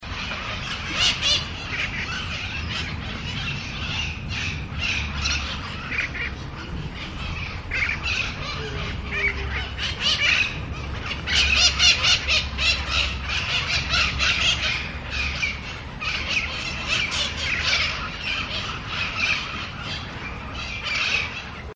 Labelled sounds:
Mitred Parakeet (Psittacara mitratus)
- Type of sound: call, flight call
- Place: Salta: Vaqueros 1290 m, Argentina
- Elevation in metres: 1290
- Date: 2022-10-12 11:15